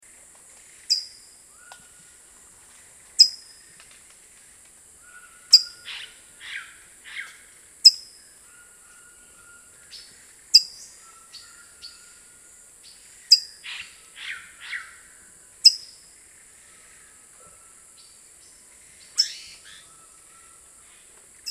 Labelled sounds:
Masked Crimson Tanager (Ramphocelus nigrogularis)
- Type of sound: call
- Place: Yasuní Research Station, Parque Nacional Yasuní, Orellana, Ecuador
- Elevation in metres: 250
- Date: 2010-08-19 10:00